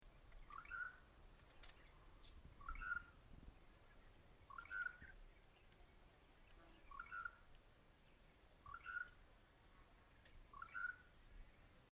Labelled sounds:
Rufous Treepie (Dendrocitta vagabunda)
- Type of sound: call
- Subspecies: behni
- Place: Pabe Ghat, Pune, Maharashtra, India
- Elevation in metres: 950
- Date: 2014-09-23 11:17
- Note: This, XC207020 and XC207021 recordings show the variety in the calls of this corvid. They were all given by the same individual within few minutes of each other